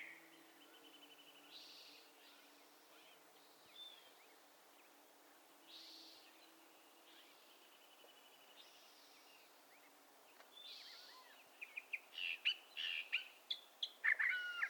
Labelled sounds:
California Thrasher (Toxostoma redivivum)
- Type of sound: song